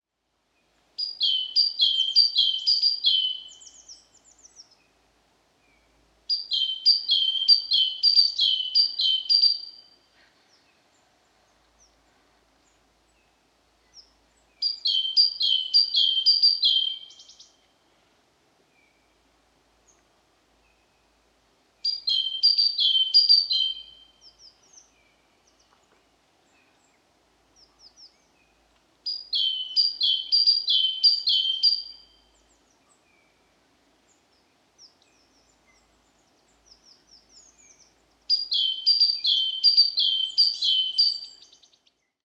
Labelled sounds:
Great Tit (Parus major)
- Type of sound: song
- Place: Bådahällan, Umeå Municipality, Västerbotten County, Sweden
- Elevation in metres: 0
- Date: 2023-02-15 08:00